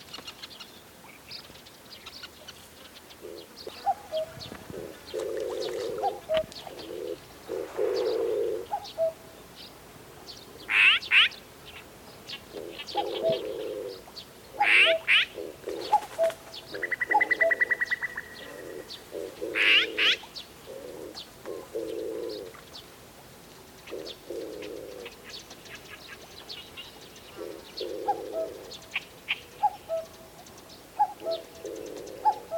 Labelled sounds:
Common Cuckoo (Cuculus canorus)
- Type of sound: song